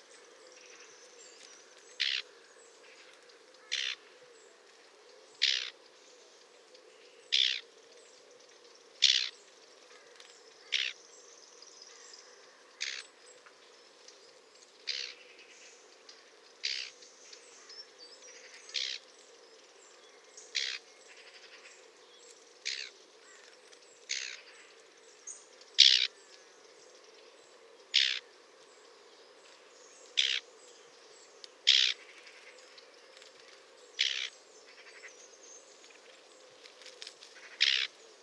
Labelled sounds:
Eurasian Reed Warbler (Acrocephalus scirpaceus)